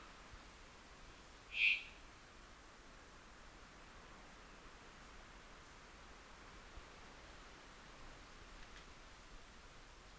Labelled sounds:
Three-wattled Bellbird (Procnias tricarunculatus)
- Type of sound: song